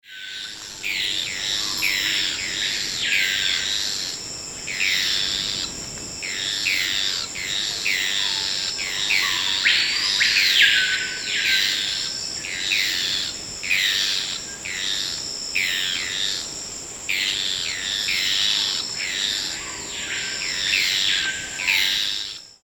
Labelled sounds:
Dusky-throated Antshrike (Thamnomanes ardesiacus)
- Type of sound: call
- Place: Papaïchton, Abattis Kottica, French Guiana
- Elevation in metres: 50
- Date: 2011-09-14